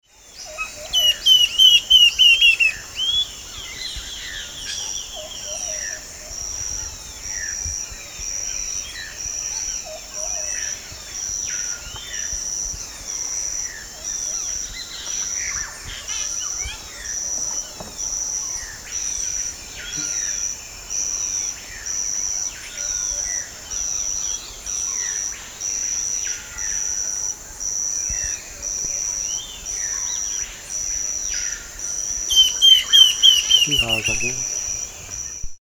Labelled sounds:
Duida Woodcreeper (Lepidocolaptes duidae)
- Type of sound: Song
- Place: ExplorNapo and ACTS, Loreto, Peru
- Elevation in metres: 100
- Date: 2011-08-09 8:24
- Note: Canopy of terra firme